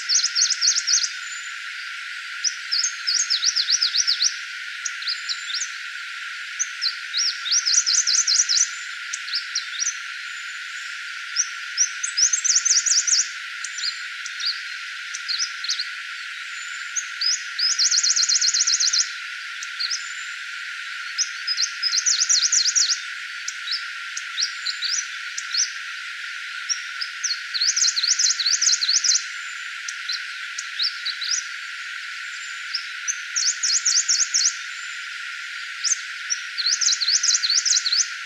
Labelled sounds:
Claudia's Leaf Warbler (Phylloscopus claudiae)
- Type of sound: song